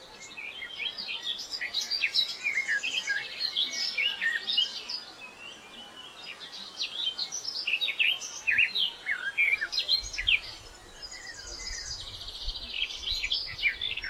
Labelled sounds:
Garden Warbler (Sylvia borin)
- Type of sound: song
- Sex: male
- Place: Gmina Goszczyn (near Rykały), białobrzeski, mazowieckie, Poland
- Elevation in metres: 130
- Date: 2015-05-16 11:00
- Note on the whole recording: Nagranie lekko odszumione i użyto filtru normalizuj. Ptak około 1-2 metra nad ziemią w zakrzaczeniach w lesie mieszanym z przewagą olszy